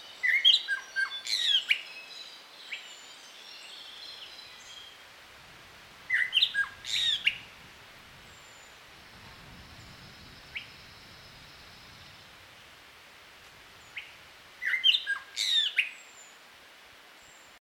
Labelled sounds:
Blue Mockingbird (Melanotis caerulescens)
- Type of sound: song